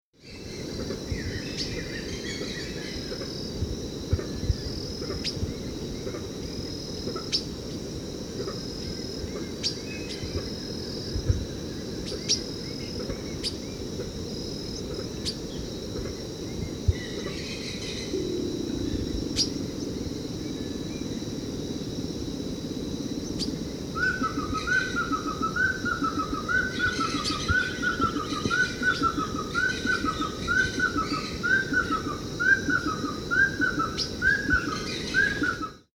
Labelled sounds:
Chestnut-headed Crake (Rufirallus castaneiceps)
- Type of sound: chucks and purring
- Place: Allpahuayo - Mishana Reserve, Loreto, Peru
- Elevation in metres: 120
- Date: 2010-07-19 17:00